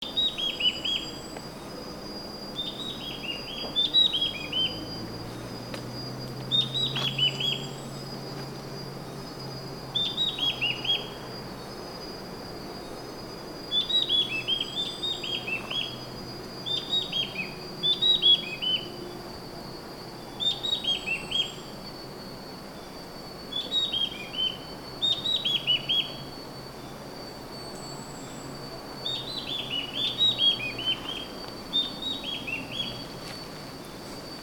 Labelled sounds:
Mountain Wren-Babbler (Gypsophila crassa)
- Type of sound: song?
- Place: Mount Kinabalu, Sabah, Borneo, Malaysia
- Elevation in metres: 1580
- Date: 2010-03-20